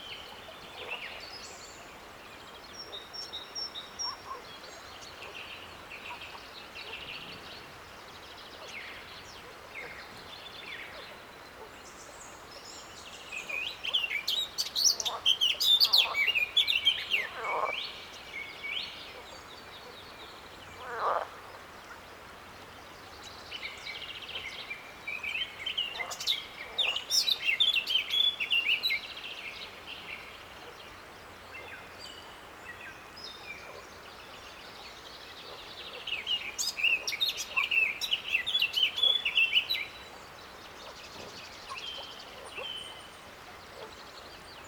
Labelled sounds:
Eurasian Blackcap (Sylvia atricapilla)
- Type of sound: song